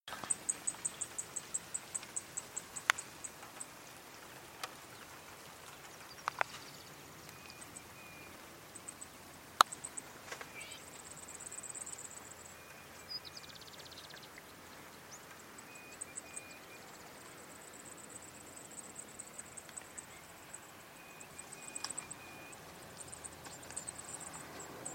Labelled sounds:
White-winged Widowbird (Euplectes albonotatus)
- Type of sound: call, song
- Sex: male
- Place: Nairobi, Nairobi, Kenya
- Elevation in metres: 1600
- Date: 2015-05-31 13:30